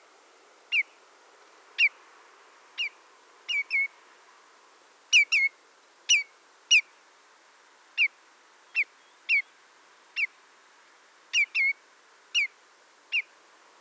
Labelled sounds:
Common Greenshank (Tringa nebularia)